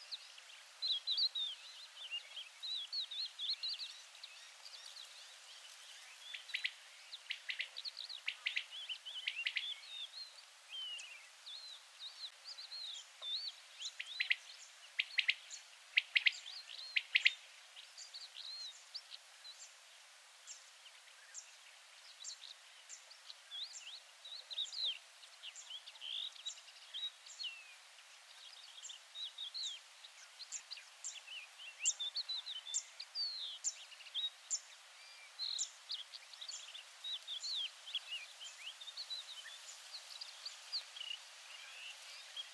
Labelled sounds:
Common Quail (Coturnix coturnix)
- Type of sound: song